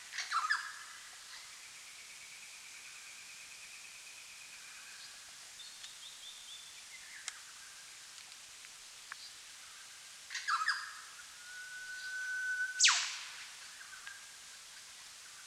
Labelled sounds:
Eastern Whipbird (Psophodes olivaceus)
- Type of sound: song